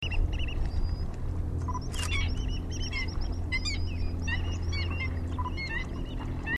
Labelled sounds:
Eurasian Oystercatcher (Haematopus ostralegus)
- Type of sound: alarm call
- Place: Ria de Alvor, Mexilhoeira Grande, Portimão, Faro, Portugal
- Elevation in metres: 0
- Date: 2017-08-16 10:08